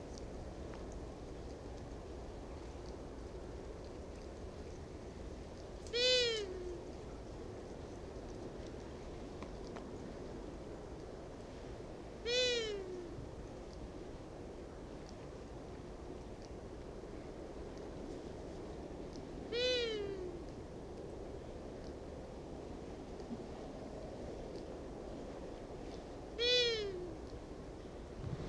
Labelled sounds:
Long-eared Owl (Asio otus)
- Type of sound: song